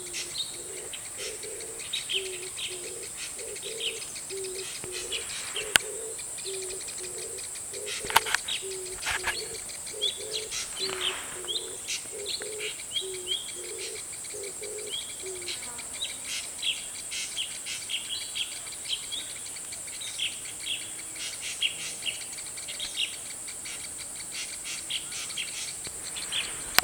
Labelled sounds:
Ashy Drongo (Dicrurus leucophaeus)